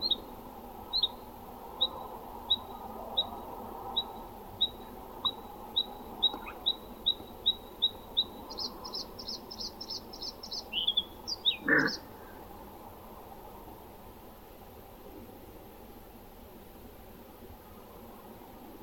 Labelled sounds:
Bluethroat (Luscinia svecica)
- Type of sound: song